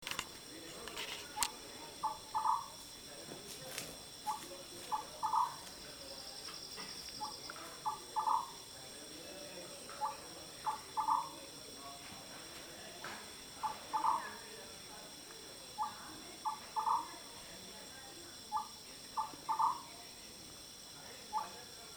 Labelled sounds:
Oriental Scops Owl (Otus sunia)
- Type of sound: call
- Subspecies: leggei
- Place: Yala National Park, Thalgasmankada, Sri Lanka
- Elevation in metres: 20
- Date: 2014-04-14 08:00